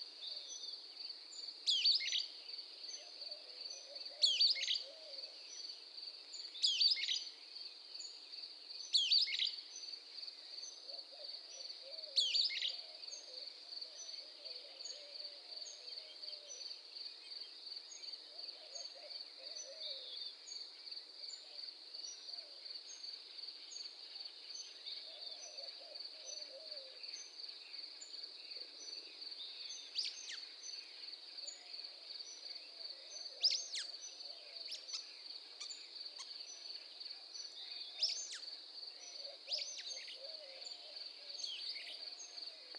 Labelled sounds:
Sulphur-bellied Flycatcher (Myiodynastes luteiventris)